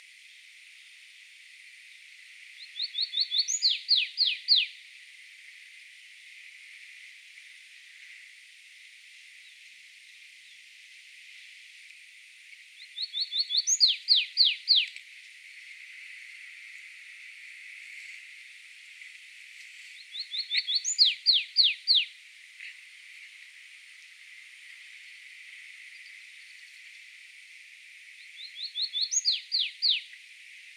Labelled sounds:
Striped Pipit (Anthus lineiventris)
- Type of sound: song
- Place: Wumingu (near Wundanyi), Wundanyi, Taita-Taveta County, Kenya
- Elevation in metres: 1800
- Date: 2022-04-20 10:30
- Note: song of a perched bird, same bird as in XC755410, but with extended song phrase